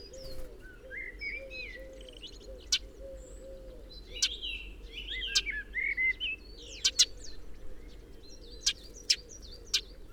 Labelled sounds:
Eurasian Tree Sparrow (Passer montanus)
- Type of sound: call, flight call
- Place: Ryedale District (near Helperthorpe), North Yorkshire, England, United Kingdom
- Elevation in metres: 80
- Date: 2013-05-14 05:12